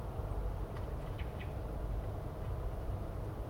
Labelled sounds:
Fieldfare (Turdus pilaris)
- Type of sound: nocturnal flight call
- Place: Bodegraven, Bodegraven-Reeuwijk, Zuid-Holland, Netherlands
- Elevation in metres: 0
- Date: 2020-10-09 1:47
- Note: or is this a ring ouzel (Turdus torquatus)?